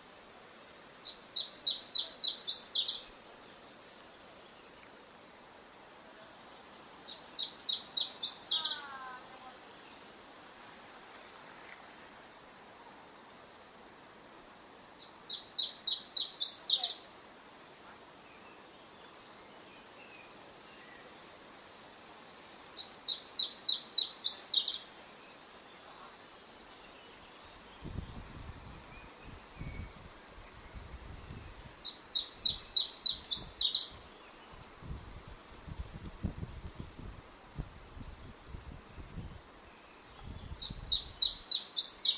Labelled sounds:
Iberian Chiffchaff (Phylloscopus ibericus)
- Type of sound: song